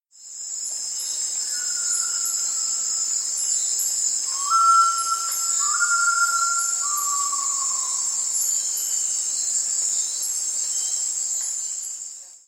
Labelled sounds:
Marail Guan (Penelope marail)
- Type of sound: aberrant, song
- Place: Montsinéry-Tonnegrande, Rivière des Cascades, French Guiana
- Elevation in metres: 10
- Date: 2019-10-13 18:00
- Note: Heard on the river bank, marshy forest and mangrove